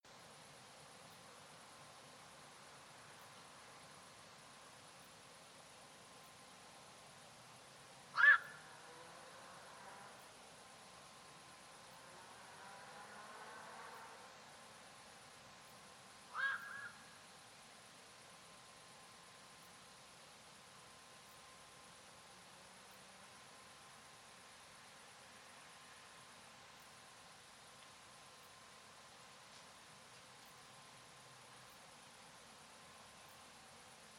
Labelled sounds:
Black-crowned Night Heron (Nycticorax nycticorax)
- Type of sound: nocturnal flight call
- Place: Saint-Avertin, Indre-et-Loire, Centre-Val de Loire, France
- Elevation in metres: 80
- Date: 2021-09-15 23:41